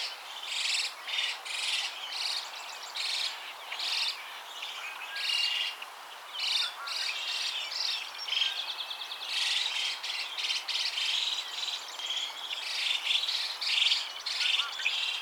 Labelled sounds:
Yellow-headed Blackbird (Xanthocephalus xanthocephalus)
- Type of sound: call
- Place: 140th street marsh, Dakota County, Minnesota, United States
- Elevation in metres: 260
- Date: 2016-07-04 10:30
- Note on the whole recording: Adults and juveniles interacting in a marsh. Sora whinny at 1:12